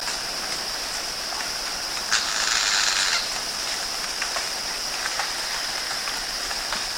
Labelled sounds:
Whitehead's Broadbill (Calyptomena whiteheadi)
- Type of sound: song
- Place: Sabah; Mt. Kinabalu National Park; close to the end of the Silau-Silau trail, Malaysia
- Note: Previously published on AVoCet as AV4910. Certainty: 100%. ID determined by: seen. GPS: estimate from Google Earth. Narration sounds fast. Recorded July 1989